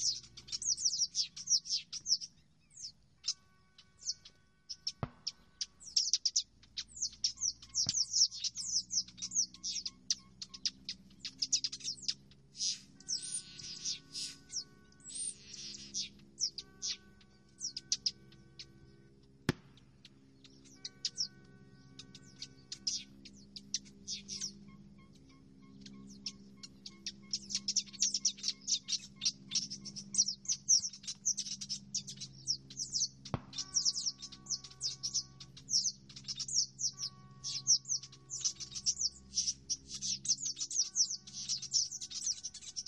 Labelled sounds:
Black-headed Weaver (Ploceus melanocephalus)